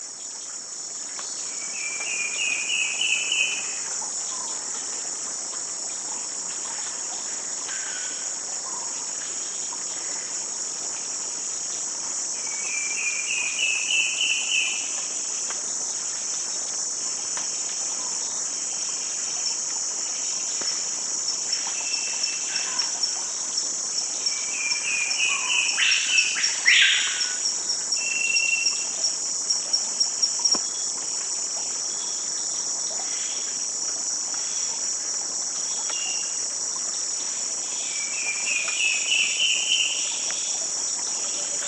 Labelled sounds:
Sooty Antbird (Percnostola fortis)
- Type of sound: song
- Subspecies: fortis
- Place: Cuyabeno National Park, Scumbios, Ecuador
- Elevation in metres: 220
- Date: 2013-05-11 16:00